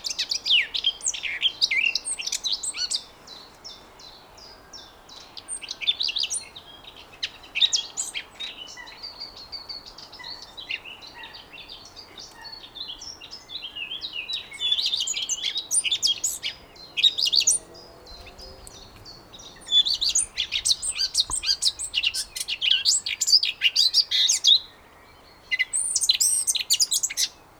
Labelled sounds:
Eurasian Blackcap (Sylvia atricapilla)
- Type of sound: subsong